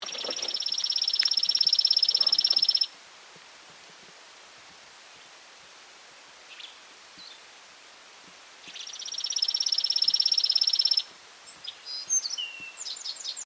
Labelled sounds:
Chipping Sparrow (Spizella passerina)
- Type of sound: song
- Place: Mormon Pass, Sheep Range, Clark County, Nevada, United States
- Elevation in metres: 2100
- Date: 2018-04-25 06:00
- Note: In a Pinyon pine about 30ft away